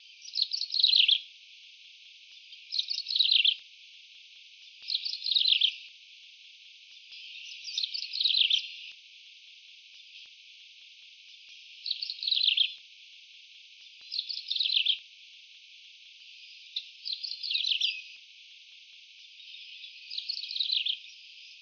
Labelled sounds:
Yellow-bellied Prinia (Prinia flaviventris)
- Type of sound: song
- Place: Muang Pattaya, Amphoe Bang Lamung, Chang Wat Chon Buri, Thailand
- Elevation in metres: 40
- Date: 2017-02-02 15:30